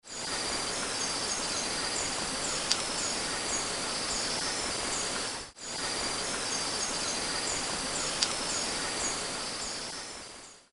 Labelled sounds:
Plumbeous Tyrant (Knipolegus cabanisi)
- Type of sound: call
- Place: Acambuco, Tartagal, Salta, Argentina
- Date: 2005-04-10